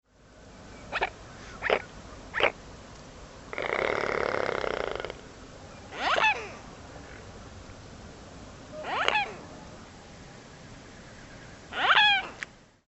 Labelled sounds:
Mute Swan (Cygnus olor)
- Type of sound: call
- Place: Kallerö, Östhammar, Uppland, Sweden
- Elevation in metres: 10
- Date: 2015-09-19 19:58